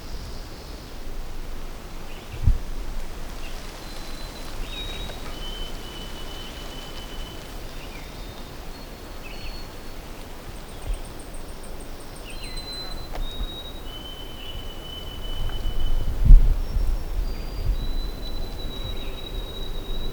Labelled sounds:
White-throated Sparrow (Zonotrichia albicollis)
- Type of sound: song